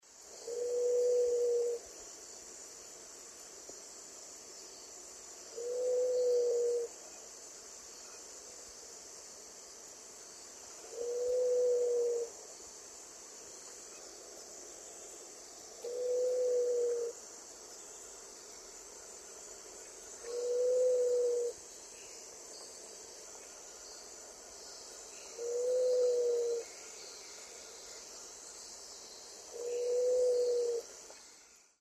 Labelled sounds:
Grey-chested Dove (Leptotila cassinii)
- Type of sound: song
- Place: Chocoyero, Nicaragua
- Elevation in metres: 500
- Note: mournful single whistle